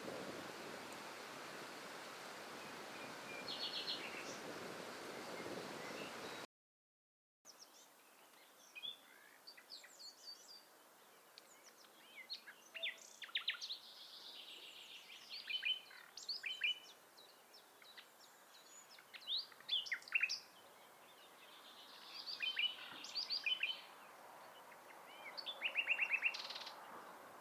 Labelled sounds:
Common Nightingale (Luscinia megarhynchos)
- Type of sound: song